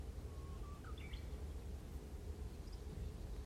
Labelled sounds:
Manchurian Bush Warbler (Horornis canturians)
- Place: Taizhou Shi, Zhejiang Sheng, China
- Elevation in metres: 10
- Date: 2021-05-25 15:00